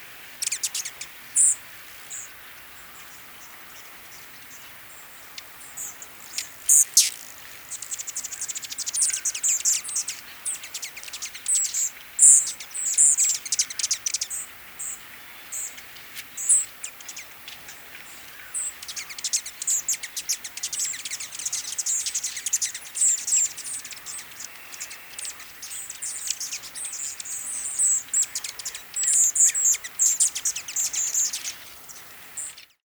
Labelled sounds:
Allen's Hummingbird (Selasphorus sasin)
- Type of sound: flight call